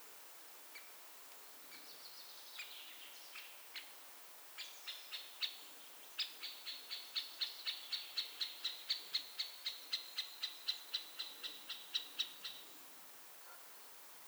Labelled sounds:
Middle Spotted Woodpecker (Dendrocoptes medius)
- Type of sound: call
- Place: Arrondissement de Dijon (near Grancey-le-Château-Neuvelle), Côte-d'Or, Bourgogne-Franche-Comté, France
- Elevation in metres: 460
- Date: 2024-02-24 10:30